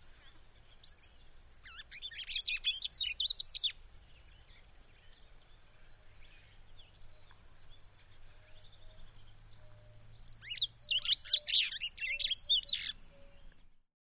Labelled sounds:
Chestnut-crowned Sparrow-Weaver (Plocepasser superciliosus)
- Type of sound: song